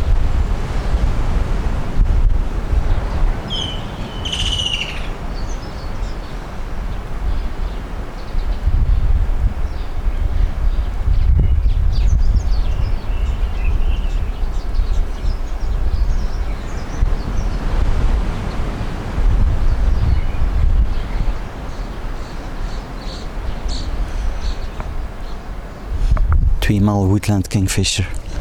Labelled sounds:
Woodland Kingfisher (Halcyon senegalensis)
- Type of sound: call